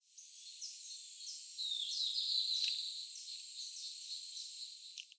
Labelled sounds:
Golden-faced Tyrannulet (Zimmerius chrysops)
- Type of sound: song
- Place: Reserva Río Claro, Colombia
- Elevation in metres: 320
- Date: 2018-09-09 10:00
- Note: Bird not seen, only recorded. Only recorded once. Probably a tyrannulet/small flycatcher but still trying to identify it